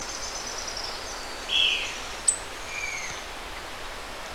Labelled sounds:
Scalloped Woodcreeper (Lepidocolaptes falcinellus)
- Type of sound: ID certainty 90%. (Archiv. tape 381 side A track 20 seq. A)